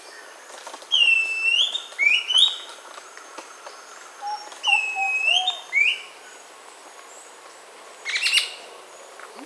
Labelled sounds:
Russet-winged Schiffornis (Schiffornis stenorhyncha)
- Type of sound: flight call, song
- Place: Pipeline Road, Colón, Provincia de Colón, Panama
- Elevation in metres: 60
- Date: 2019-02-18 09:30